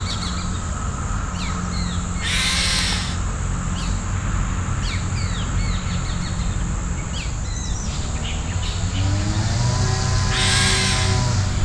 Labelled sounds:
Maroon Oriole (Oriolus traillii)
- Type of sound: call
- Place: Luodonglinquguanlichunan'aogongzuo Station, Yilan County, Taiwan
- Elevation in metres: 30
- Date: 2023-01-13 07:59